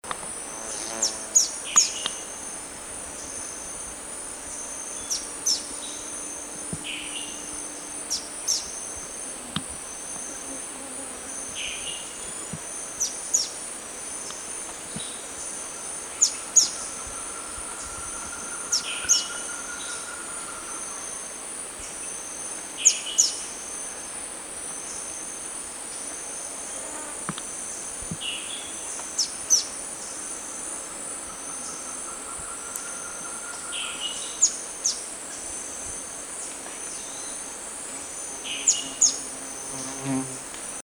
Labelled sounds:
Slender-billed Xenops (Xenops tenuirostris)
- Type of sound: song
- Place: Novo Progresso, State of Pará, Brazil
- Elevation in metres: 260
- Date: 2019-06-18 07:30